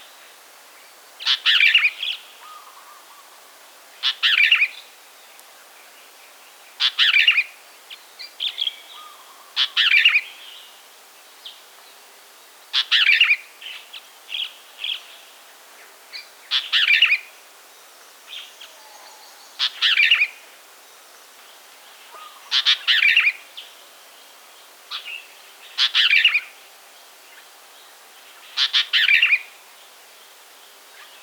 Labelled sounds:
Sooty-headed Bulbul (Pycnonotus aurigaster)